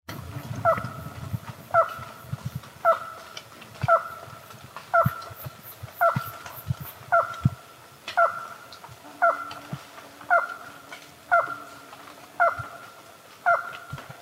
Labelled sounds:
Cryptic Forest Falcon (Micrastur mintoni)
- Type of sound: song
- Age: adult
- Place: Fazenda Fartura, Santana do Araguaia, Pará, Brazil
- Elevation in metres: 200
- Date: 2022-05-22 05:30